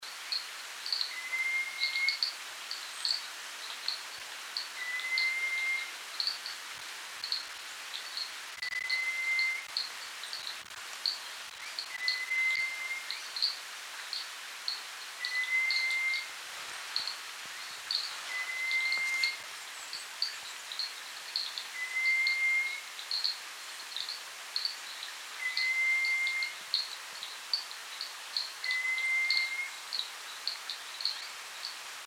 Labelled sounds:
Bicolored Antpitta (Grallaria rufocinerea)
- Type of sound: song
- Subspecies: rufocinerea
- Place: Finca La Carbonera (canon del rio Toche), Tolima, Colombia
- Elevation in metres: 2800
- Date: 1998-06-09 09:30
- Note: Response to playback. Cut 2 of 2 from one record